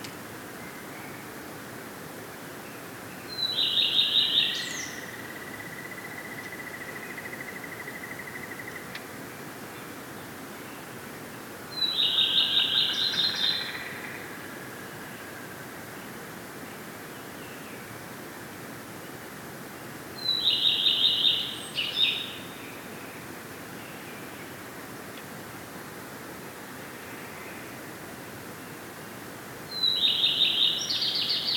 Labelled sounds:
Common Redstart (Phoenicurus phoenicurus)
- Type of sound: song